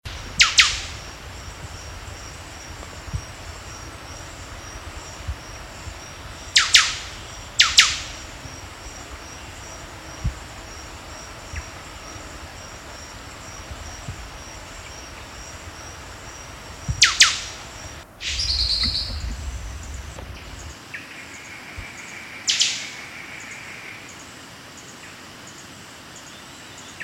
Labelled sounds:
Chestnut-backed Jewel-babbler (Ptilorrhoa castanonota)
- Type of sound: alarm call
- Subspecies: pulchra
- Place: Varirata National Park, National Capital District, Papua New Guinea
- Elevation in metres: 750
- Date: 2007-01-02 09:00
- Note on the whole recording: Nv (first 18 s), rest after pb. Seen well after pb. Humid forest. Ref.: N.Krabbe (A 438-444, -452, -457, 465-472)